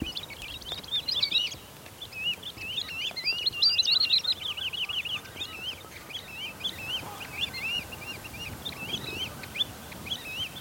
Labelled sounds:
Woodlark (Lullula arborea)
- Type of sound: call, song
- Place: Kalmthout, Antwerpen, Vlaanderen, Belgium
- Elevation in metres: 20
- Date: 2021-02-28 00:00